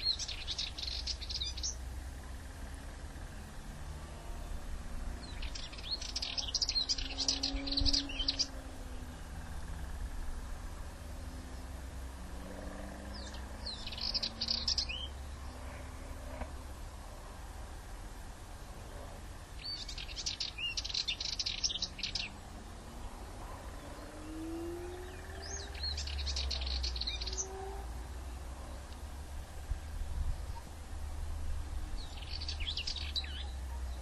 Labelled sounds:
Sardinian Warbler (Curruca melanocephala)
- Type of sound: song